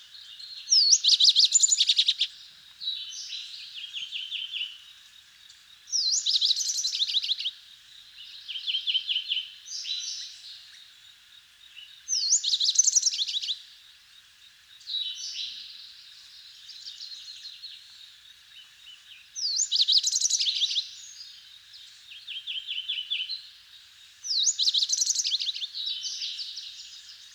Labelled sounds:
Oaxaca Sparrow (Aimophila notosticta)
- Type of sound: song
- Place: San Pablo Etla, Oaxaca, Mexico
- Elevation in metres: 1700
- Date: 2021-05-21 07:00